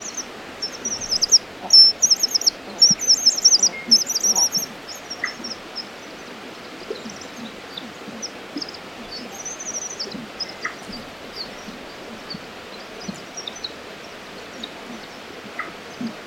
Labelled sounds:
Weka (Gallirallus australis)
- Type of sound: call
- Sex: female, male
- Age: juvenile
- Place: Rarangi, Marlborough, New Zealand
- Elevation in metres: 0
- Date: 2022-09-03 10:00